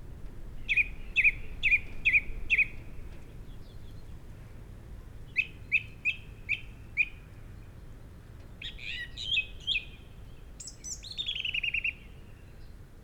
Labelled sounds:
Song Thrush (Turdus philomelos)
- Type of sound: song